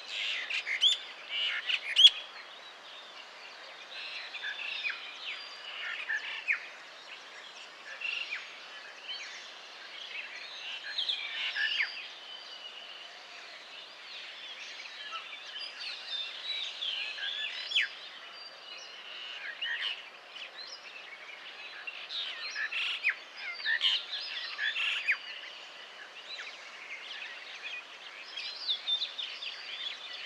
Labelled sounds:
Brahminy Starling (Sturnia pagodarum)
- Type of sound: song